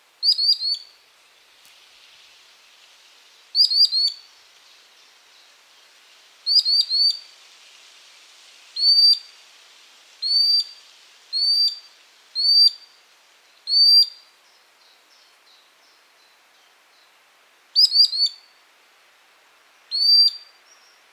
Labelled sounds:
Common Sandpiper (Actitis hypoleucos)
- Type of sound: alarm call
- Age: adult
- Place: Loukhsky District, Kareliya Republits, Russian Federation
- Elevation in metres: 40
- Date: 2019-07-10 16:10
- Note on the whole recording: exciting bird in taiga forest next to the lake; rain